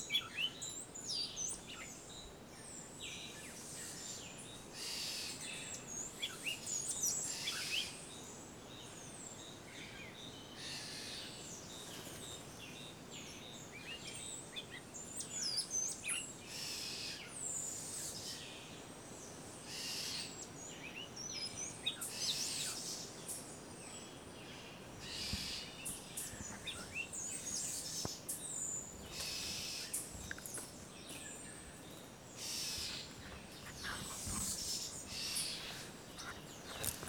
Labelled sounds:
Brown Trembler (Cinclocerthia ruficauda)